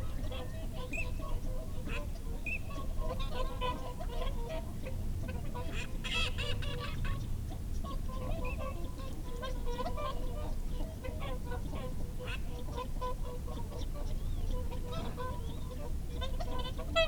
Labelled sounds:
Whooper Swan (Cygnus cygnus)